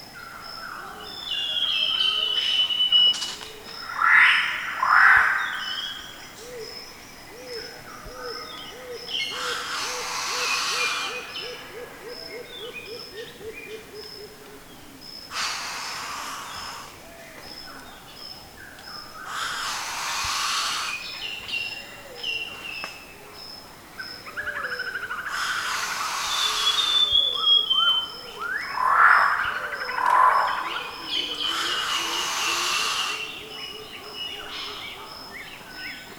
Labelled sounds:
Ochre-breasted Catbird (Ailuroedus stonii)
- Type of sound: call